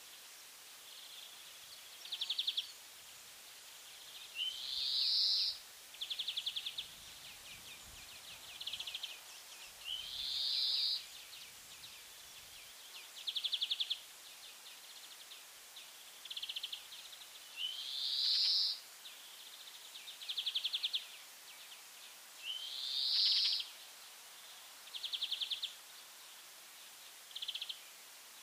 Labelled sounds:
European Greenfinch (Chloris chloris)
- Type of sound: song